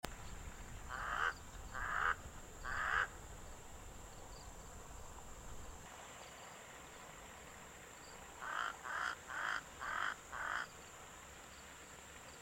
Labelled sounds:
Brown-necked Raven (Corvus ruficollis)
- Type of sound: call
- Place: Dhofar Governorate, Oman
- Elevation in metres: 130
- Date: 2023-10-28 07:00